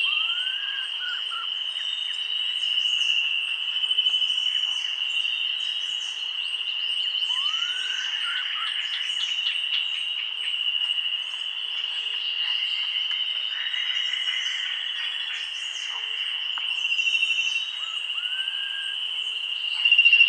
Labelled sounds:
Masked Trogon (Trogon personatus)
- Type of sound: call